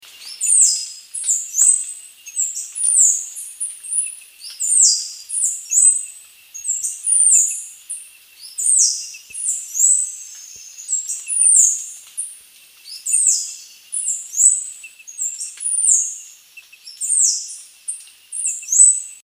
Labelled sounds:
Paria Brushfinch (Arremon phygas)
- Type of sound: song?
- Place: Cerro Negro, Monagas, Venezuela
- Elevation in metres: 1700
- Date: 2009-03-16